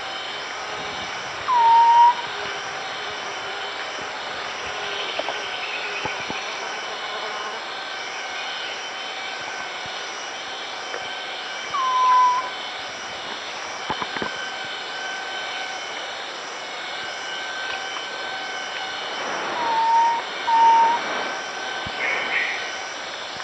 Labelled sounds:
Green Broadbill (Calyptomena viridis)
- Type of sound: call